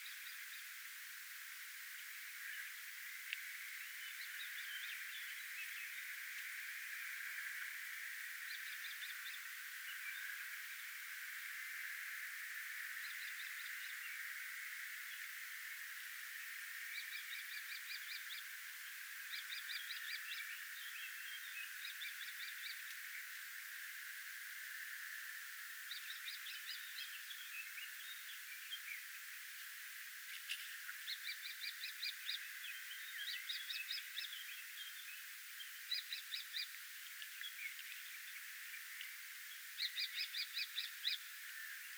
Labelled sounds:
Common Kestrel (Falco tinnunculus)
- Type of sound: flight call